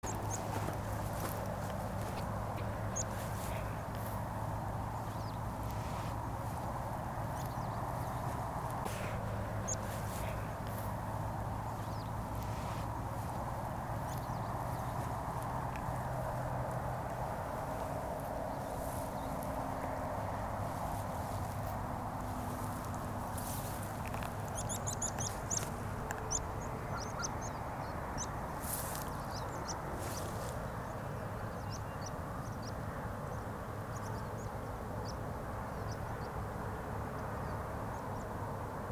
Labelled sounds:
Meadow Pipit (Anthus pratensis)
- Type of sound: flight call
- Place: Cheboksarskiy rayon, Chuvashia, Russian Federation
- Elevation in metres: 80
- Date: 2013-09-08 07:00